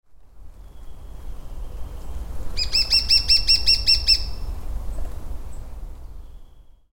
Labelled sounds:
Lesser Spotted Woodpecker (Dryobates minor)
- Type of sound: call
- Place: Prague, Hlavní město Praha, Prague, Czech Republic
- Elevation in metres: 340
- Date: 2017-02-16 14:00